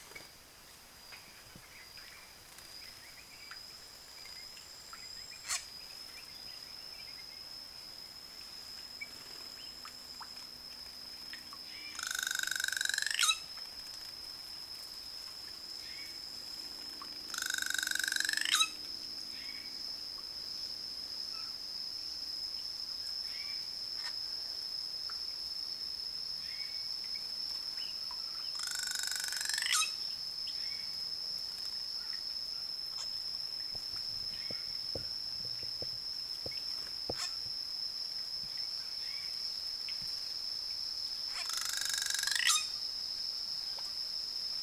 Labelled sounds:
Racket-tailed Treepie (Crypsirina temia)
- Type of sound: call